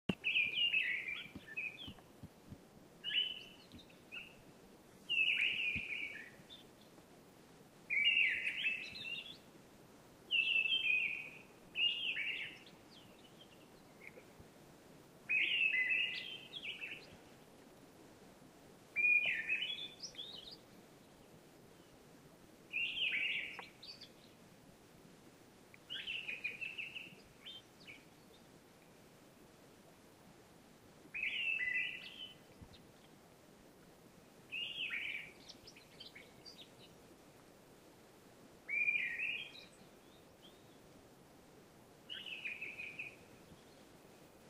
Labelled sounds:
Mistle Thrush (Turdus viscivorus)
- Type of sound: song
- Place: Oder-Spree (near Storkow (Mark)), Brandenburg, Germany
- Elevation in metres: 60
- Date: 2016-03-12 06:00